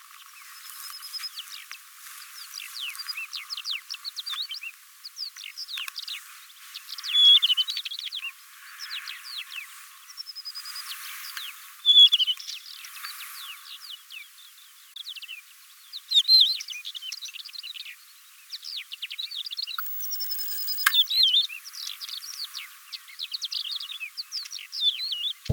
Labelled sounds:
Desert Wheatear (Oenanthe deserti)